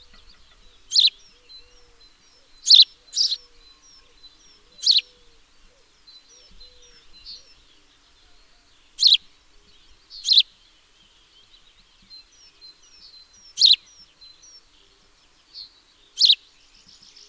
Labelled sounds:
House Sparrow (Passer domesticus)
- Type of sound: song